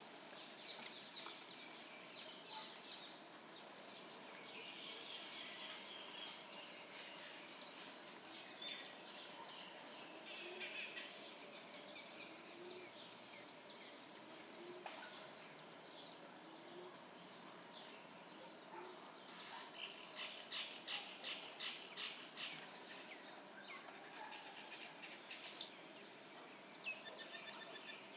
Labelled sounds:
Red Fody (Foudia madagascariensis)
- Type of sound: call, song
- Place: Mahé, Baie Lazare, Seychelles
- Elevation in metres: 20
- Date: 2018-09-20 06:00